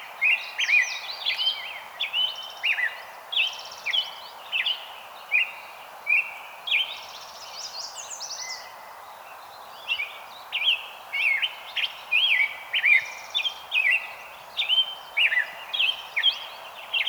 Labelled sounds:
Black-headed Grosbeak (Pheucticus melanocephalus)
- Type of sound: song